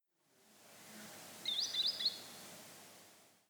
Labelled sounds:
Green Sandpiper (Tringa ochropus)
- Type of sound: nocturnal flight call
- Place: Cordes-sur-Ciel, Tarn, Occitanie, France
- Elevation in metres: 280
- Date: 2020-04-02 21:25